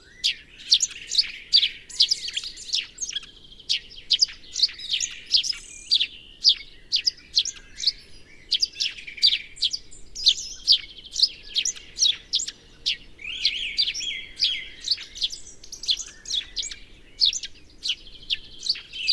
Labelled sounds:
Eurasian Tree Sparrow (Passer montanus)
- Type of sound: call